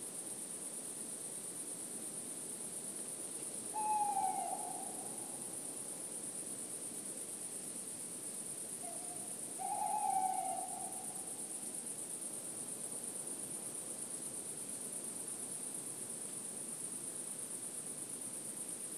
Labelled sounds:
Tawny Owl (Strix aluco)
- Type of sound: song